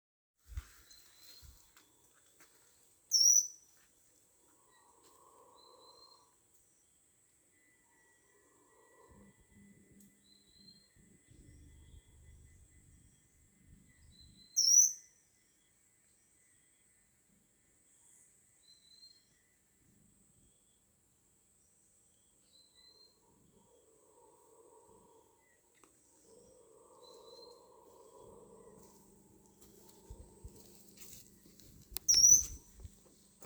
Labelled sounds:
Ochre-lored Flatbill (Tolmomyias flaviventris)
- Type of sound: call
- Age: adult
- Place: Reserva Forestal Protectora El Palomar, Piojó, Atlantico, Colombia
- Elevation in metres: 200
- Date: 2022-05-26 10:30
- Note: En nivel medio del bosque, en la Finca El Palomar, Propiedad de Celio Gonzalez, Reserva Forestal Protectora El Palomar, Piojó, Atlántico, Colombia